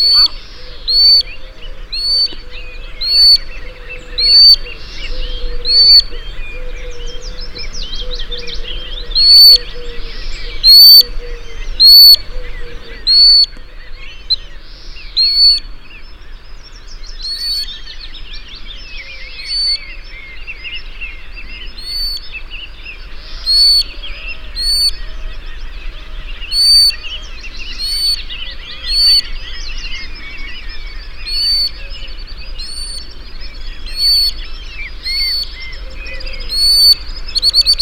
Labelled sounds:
Common Sandpiper (Actitis hypoleucos)